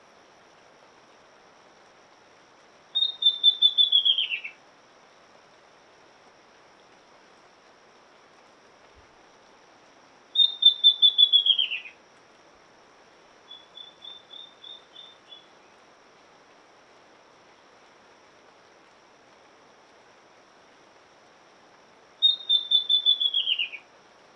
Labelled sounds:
Southern Chestnut-tailed Antbird (Sciaphylax hemimelaena)
- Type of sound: song
- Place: Miguelito Pipeline Rd., Cochabamba dept., Bolivia
- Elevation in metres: 1100
- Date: 2021-04-02 07:25